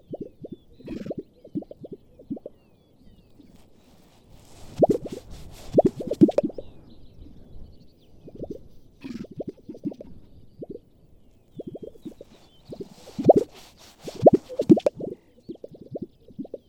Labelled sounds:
Gunnison Grouse (Centrocercus minimus)
- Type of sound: lekking